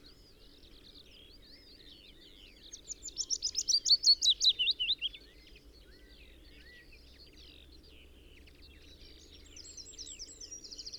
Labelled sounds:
Willow Warbler (Phylloscopus trochilus)
- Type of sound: song
- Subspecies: trochilus
- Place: Ryedale District, (near Weaverthorpe), North Yorkshire, England, United Kingdom
- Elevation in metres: 100
- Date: 2020-04-26 06:11